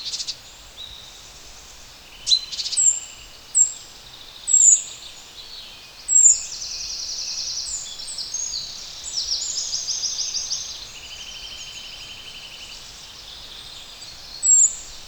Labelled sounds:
Eurasian Treecreeper (Certhia familiaris)